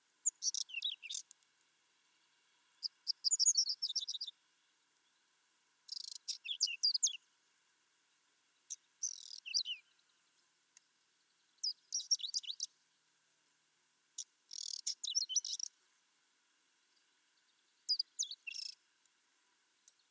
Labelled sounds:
Whinchat (Saxicola rubetra)
- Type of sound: song
- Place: Arrondissement de Briançon (near Le Monêtier-les-Bains), Hautes-Alpes, Provence-Alpes-Côte d'Azur, France
- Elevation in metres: 2100
- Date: 2022-05-27 10:00